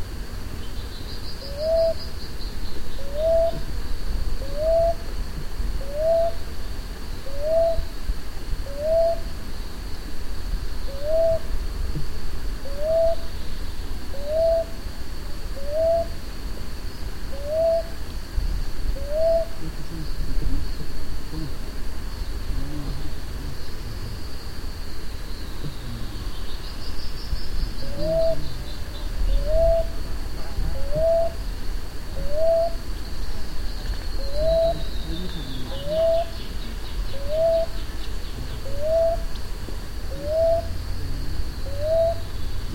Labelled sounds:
Common Ground Dove (Columbina passerina)
- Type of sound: call